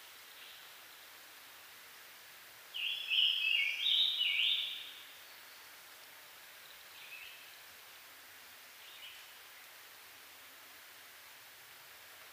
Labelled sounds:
Scarlet Tanager (Piranga olivacea)